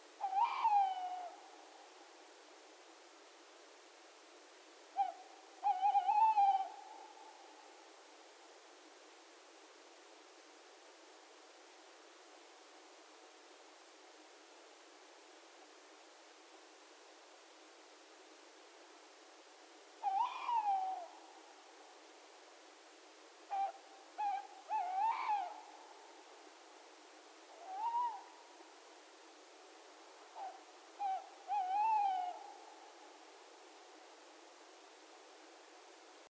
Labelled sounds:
Tawny Owl (Strix aluco)
- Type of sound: song